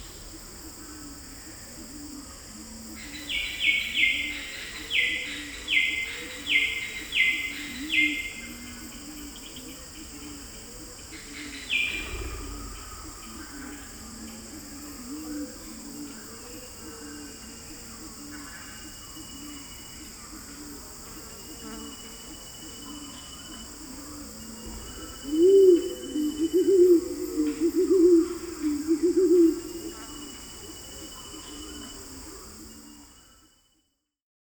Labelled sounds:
Zoe's Imperial Pigeon (Ducula zoeae)
- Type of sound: song